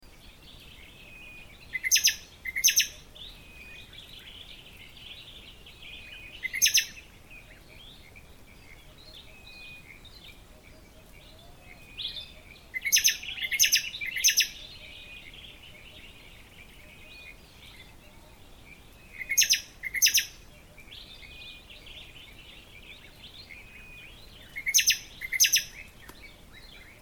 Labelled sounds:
Common Square-tailed Drongo (Dicrurus ludwigii)
- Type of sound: call
- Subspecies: ludwigii
- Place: Inhaca island, Mozambique
- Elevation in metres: 10
- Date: 2010-08-08 06:45
- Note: One of several call types heard (cf. other recordings)